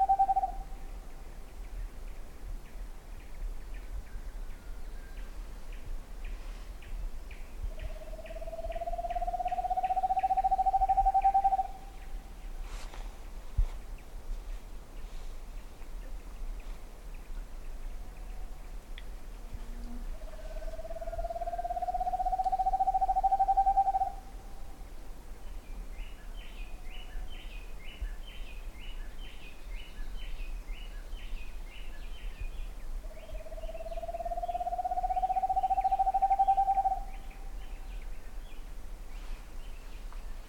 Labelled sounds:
Undulated Antpitta (Grallaria squamigera)